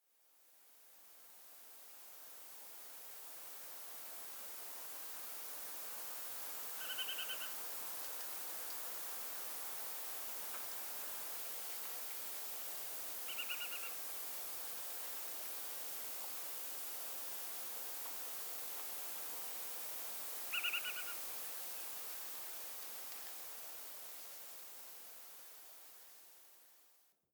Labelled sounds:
Eurasian Golden Oriole (Oriolus oriolus)
- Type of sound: flight call, nocturnal flight call
- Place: Ida Gerhard, Netherlands
- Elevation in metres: 10
- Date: 2021-06-24 03:10
- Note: Not entirely sure